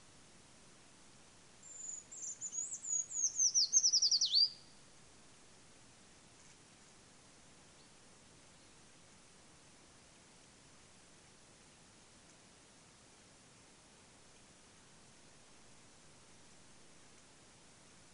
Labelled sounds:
Eurasian Treecreeper (Certhia familiaris)
- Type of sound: song
- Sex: male
- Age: adult
- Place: Heidelberg, Karlsruhe, Baden-Württemberg, Germany
- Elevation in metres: 400
- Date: 2024-01-19 07:30